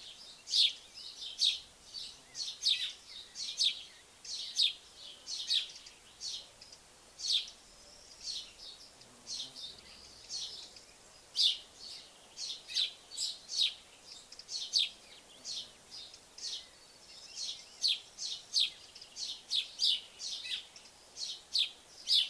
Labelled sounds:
House Sparrow (Passer domesticus)